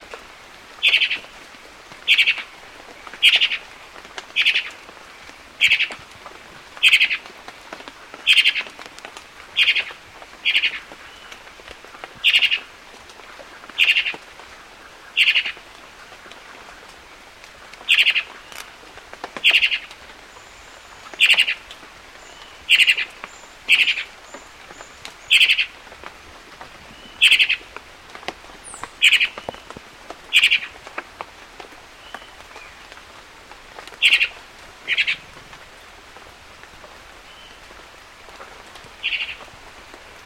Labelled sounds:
Bicolored Antvireo (Dysithamnus occidentalis)
- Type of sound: call
- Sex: male
- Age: adult
- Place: Cabanas San Isidro, Cosanga Valley, Ecuador
- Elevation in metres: 2000
- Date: 2014-02-18 07:00